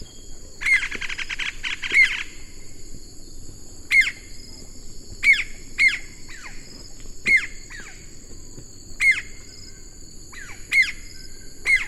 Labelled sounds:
White-bellied Woodpecker (Dryocopus javensis)
- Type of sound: call
- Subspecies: parvus
- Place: Linggi, Simeulue, Indonesia
- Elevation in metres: 50
- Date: 2019-07-12 08:00